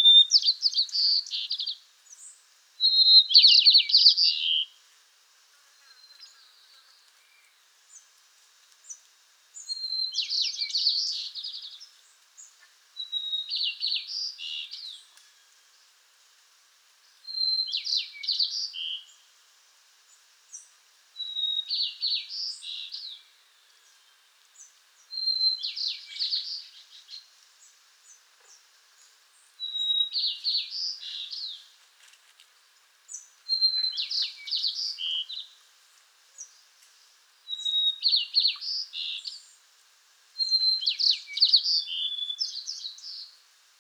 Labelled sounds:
White-crowned Sparrow (Zonotrichia leucophrys)
- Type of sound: song